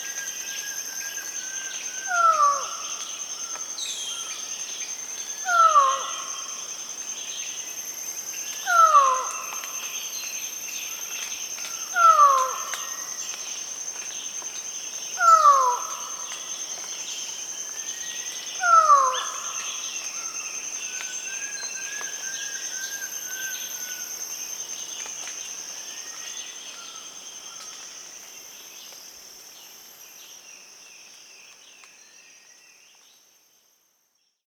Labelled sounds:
Slaty-backed Forest Falcon (Micrastur mirandollei)
- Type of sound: song